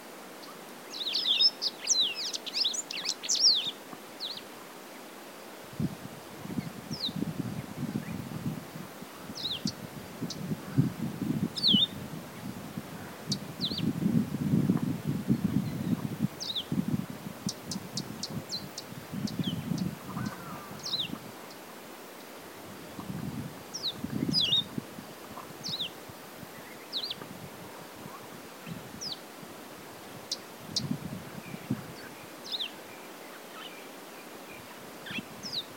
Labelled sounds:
Violet-eared Waxbill (Granatina granatina)
- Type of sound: song
- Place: Ventersdorp, Southern DC, North West, South Africa
- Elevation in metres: 1400
- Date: 2018-05-13 16:00
- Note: Female calling in scattered acacia thornveld. Only noise at beginning and end was cut out